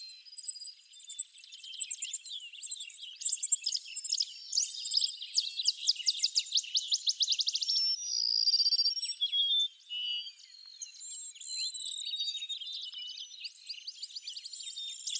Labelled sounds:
Botteri's Sparrow (Peucaea botterii)
- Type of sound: dawn song